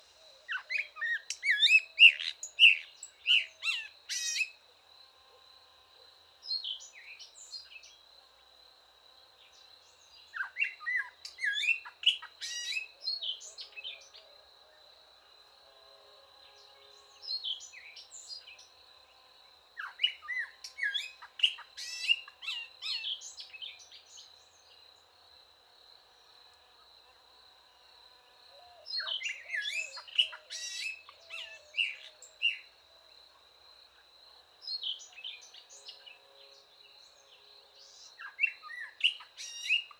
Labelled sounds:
Blue Mockingbird (Melanotis caerulescens)
- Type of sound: song
- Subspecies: caerulescens
- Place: MEX OAX MONTE ALBAN, Mexico
- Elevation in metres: 1800
- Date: 2022-07-05 08:46